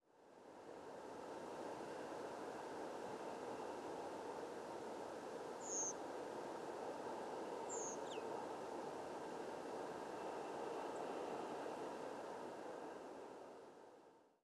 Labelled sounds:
Snow Bunting (Plectrophenax nivalis)
- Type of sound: nocturnal flight call
- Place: Landsort, Nynäshamn Municipality, Stockholms län, Sweden
- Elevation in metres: 10
- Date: 2023-03-17 02:00